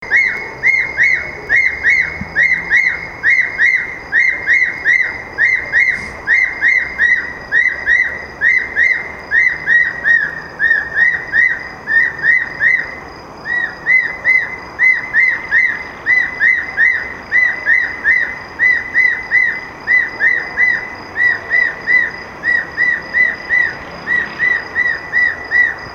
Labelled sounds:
Spotted Thick-knee (Burhinus capensis)
- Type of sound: call
- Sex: male
- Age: adult
- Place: Fleurdal, Bloemfontein, Free State, South Africa
- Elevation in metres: 1400
- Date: 2020-11-04 19:30